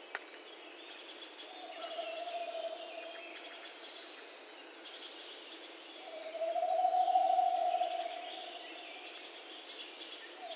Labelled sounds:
Tawny Owl (Strix aluco)